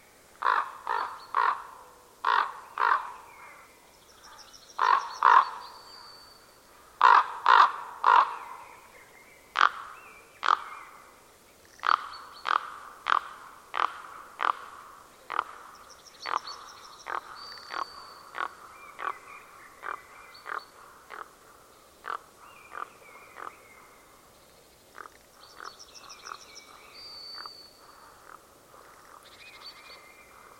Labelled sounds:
Northern Raven (Corvus corax)
- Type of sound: flight call
- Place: Kålsö NR, Mörkö, Stockholms län, Sweden
- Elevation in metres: 0
- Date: 2016-03-24 12:00
- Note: Initially regular call, from 00:09 a more unusual grating call